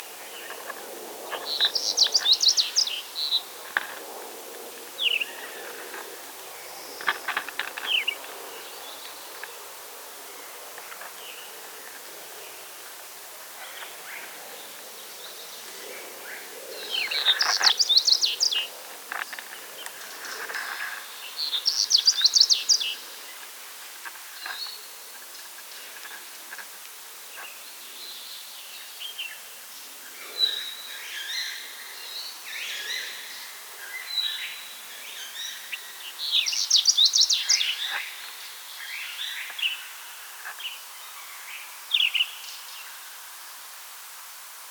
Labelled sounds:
Striolated Bunting (Emberiza striolata)
- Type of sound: song
- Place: Wadi Salvadora, Israel
- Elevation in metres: -140
- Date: 2016-04-10 08:00